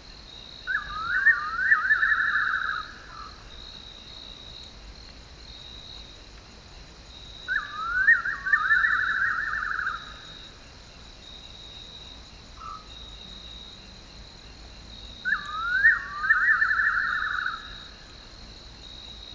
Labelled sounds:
Fiery-necked Nightjar (Caprimulgus pectoralis)
- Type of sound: song